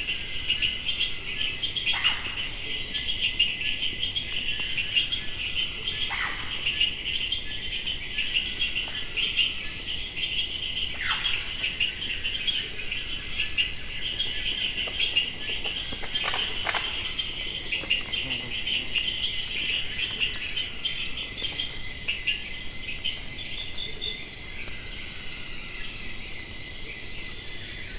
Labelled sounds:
Speckled Spinetail (Cranioleuca gutturata)
- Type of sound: song